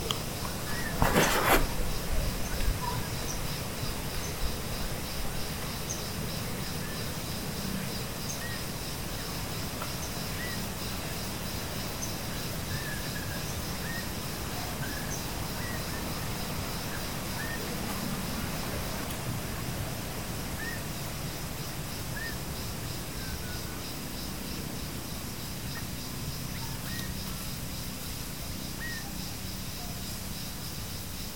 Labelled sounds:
Malayan Partridge (Arborophila campbelli)
- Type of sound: call
- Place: Fraser's Hill, Pahang, Malaysia
- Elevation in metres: 1300
- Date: 2018-06-09 15:30
- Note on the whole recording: Birds feeding quietly